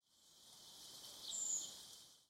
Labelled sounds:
Redwing (Turdus iliacus)
- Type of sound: call
- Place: Mölndal, Mölndal Municipality, Västra Götalands län, Sweden
- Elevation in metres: 30
- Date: 2022-01-19 14:00